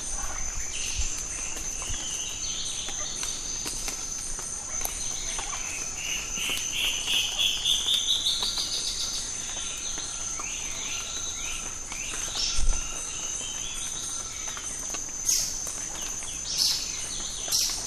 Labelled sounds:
Dusky-throated Antshrike (Thamnomanes ardesiacus)
- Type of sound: song